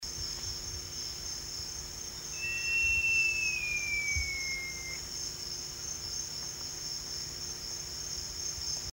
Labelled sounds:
Great Jacamar (Jacamerops aureus)
- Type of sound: song
- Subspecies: isidori
- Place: Napo: 'Gareno (Guaponi) Lodge', Ecuador
- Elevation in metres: 370
- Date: 2009-02-25 06:45